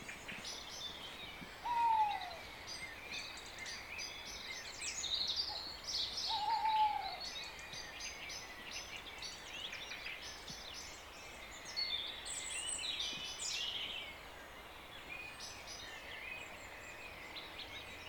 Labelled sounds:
Tawny Owl (Strix aluco)
- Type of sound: song
- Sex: male
- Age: adult
- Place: Arrondissement de Quimper (near Saint-Yvi), Finistère, Bretagne, France
- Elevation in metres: 60
- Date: 2022-03-12 06:59